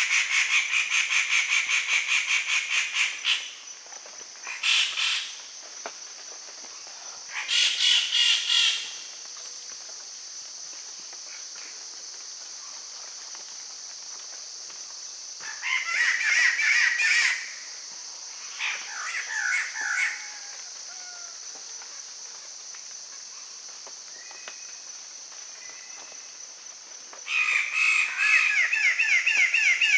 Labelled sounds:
Standardwing (Semioptera wallacii)
- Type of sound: song